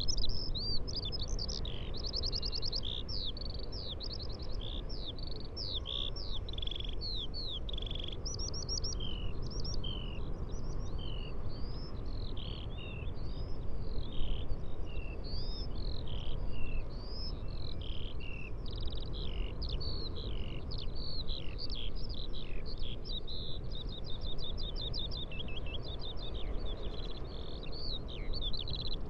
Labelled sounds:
Eurasian Skylark (Alauda arvensis)